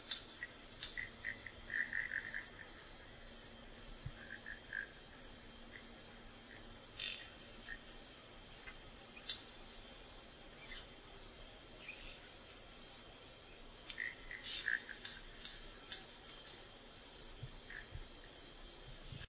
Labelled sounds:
White-bearded Manakin (Manacus manacus)
- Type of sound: call